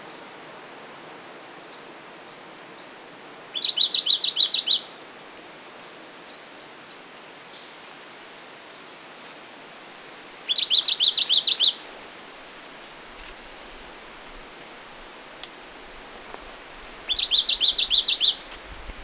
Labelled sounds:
Rufous-throated Wren-Babbler (Spelaeornis caudatus)
- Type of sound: song